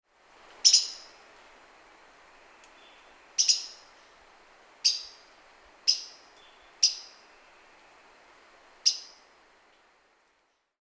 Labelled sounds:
Rufous-breasted Leaftosser (Sclerurus scansor)
- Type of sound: chamado
- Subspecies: scansor
- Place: REGUA - Trilha Verde, Brazil
- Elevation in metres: 400
- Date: 2019-06-14 06:55